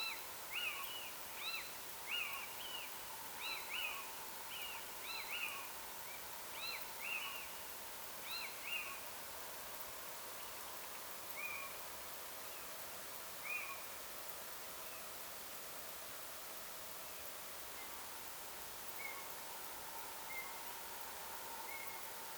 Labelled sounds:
Little Owl (Athene noctua)